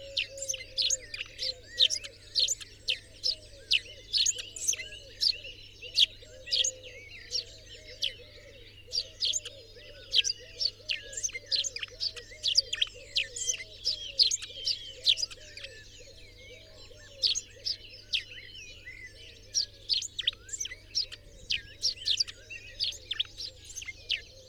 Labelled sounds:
Eurasian Tree Sparrow (Passer montanus)
- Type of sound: call